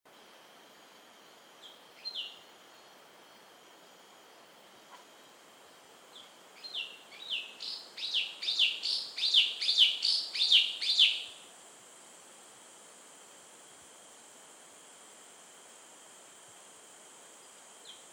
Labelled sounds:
Yellow-green Grosbeak (Caryothraustes canadensis)
- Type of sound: call, song
- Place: Serra do Ouro, Estação Ecológica de Murici, Murici, Alagoas, Brazil
- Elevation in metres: 480
- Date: 2007-12-10 14:15
- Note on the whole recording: DCB 600-1